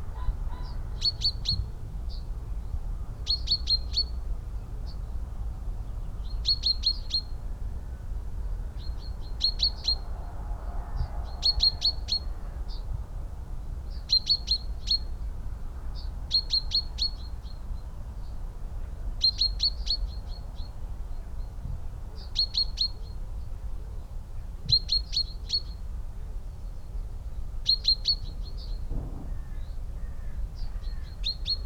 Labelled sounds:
Common Chaffinch (Fringilla coelebs)